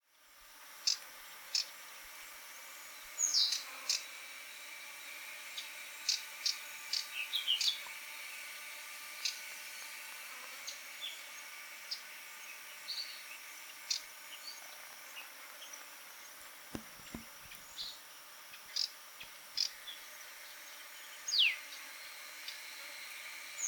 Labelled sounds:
Aberrant Bush Warbler (Horornis flavolivaceus)
- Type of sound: call
- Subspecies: oblitus
- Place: Phou Kao Lak - Kasi Viewpoint Area, Vientiane Province, Laos
- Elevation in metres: 1900
- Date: 2024-04-12 16:15